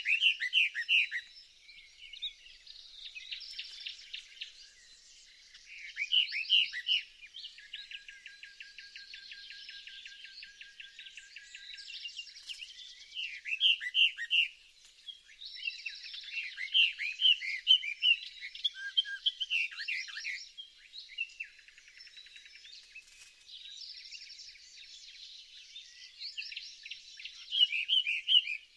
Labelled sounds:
Western Orphean Warbler (Curruca hortensis)
- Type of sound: song